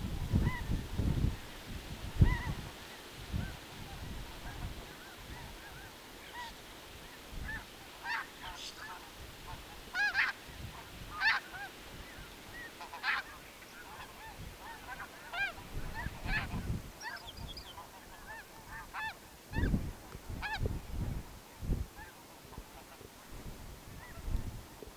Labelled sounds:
Snow Goose (Anser caerulescens)
- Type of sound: call